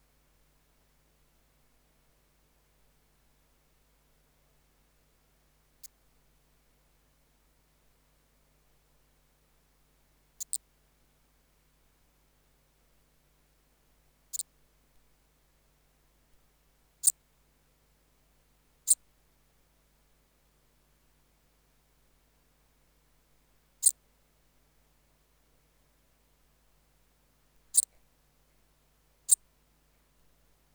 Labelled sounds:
Dancona's Marbled Bush-cricket (Eupholidoptera danconai)
- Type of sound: calling song
- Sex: male
- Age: adult
- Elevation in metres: 1700
- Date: 2017-08-03 05:30
- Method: studio recording